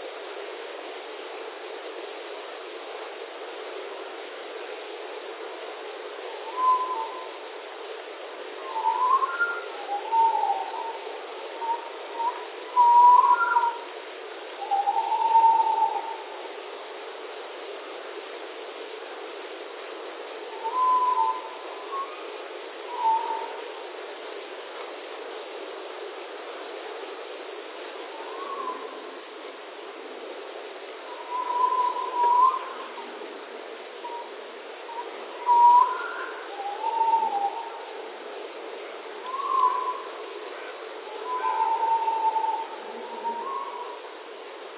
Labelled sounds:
Tawny Owl (Strix aluco)